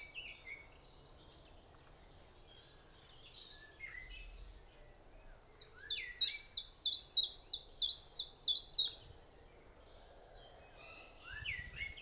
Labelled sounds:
Common Chiffchaff (Phylloscopus collybita)
- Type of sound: song